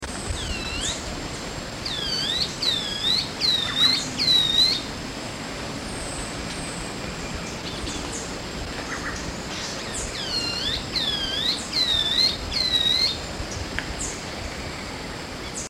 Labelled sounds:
Band-tailed Antwren (Myrmotherula urosticta)
- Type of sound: song
- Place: 26 km S Valença, Bahia, Brazil
- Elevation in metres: 50
- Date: 2005-10-07 8:20